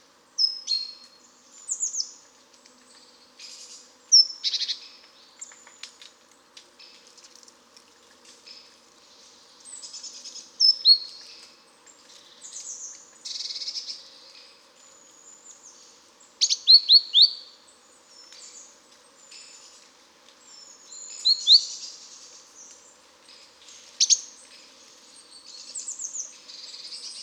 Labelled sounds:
Great Tit (Parus major)
- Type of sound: call
- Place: Place du Théâtre - Marche Saint-Romain (near Sèvres), Hauts-de-Seine, Île-de-France, France
- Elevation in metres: 50
- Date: 2020-11-07 08:30